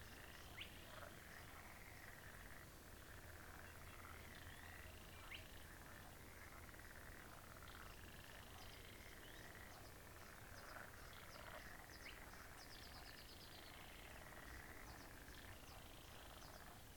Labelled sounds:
Baillon's Crake (Zapornia pusilla)
- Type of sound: song